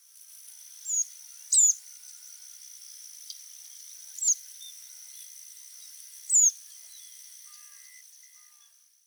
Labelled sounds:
Red-throated Pipit (Anthus cervinus)
- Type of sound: call
- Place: Hat Kanxa, Vientiane Prefecture, Laos
- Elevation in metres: 170
- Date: 2021-11-06 07:00
- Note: 1 or 2 birds calling on take-off from fields